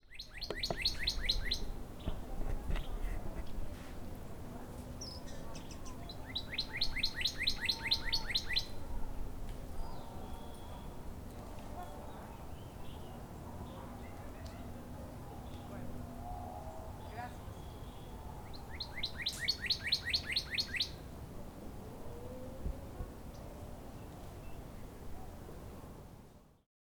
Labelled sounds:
Northern Cardinal (Cardinalis cardinalis)
- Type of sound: song
- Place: Coyoacán (near Ciudad de México), Ciudad de México, Mexico
- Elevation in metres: 2300
- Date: 2012-03-25 09:00
- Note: Recorder Zoom h4n and Shotgun AT-835a